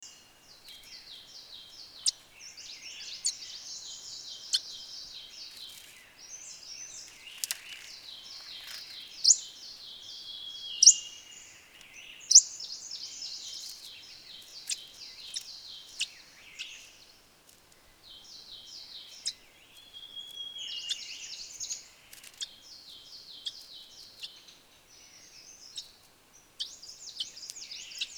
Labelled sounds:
Lemon-rumped Warbler (Phylloscopus chloronotus)
- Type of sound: call
- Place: Sau Kharak, Uttarakhand, India
- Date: 2019-04-22 5:37